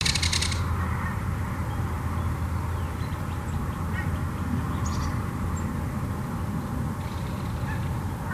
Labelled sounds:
Belted Kingfisher (Megaceryle alcyon)
- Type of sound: flight call
- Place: Donut Bay, Wellington, Sumner County, Kansas, United States
- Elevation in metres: 360
- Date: 2019-02-21 17:40
- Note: Calling while flying passed over stream, I believe a male